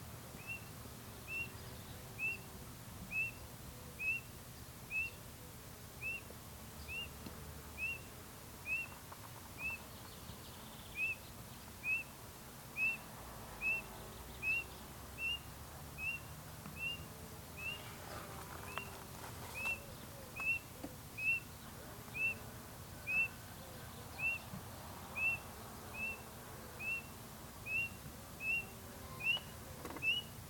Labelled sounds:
Black-winged Kite (Elanus caeruleus)
- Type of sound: alarm call, call
- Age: adult
- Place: Coudray, Mayenne, Pays de la Loire, France
- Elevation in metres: 70
- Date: 2023-05-15 15:30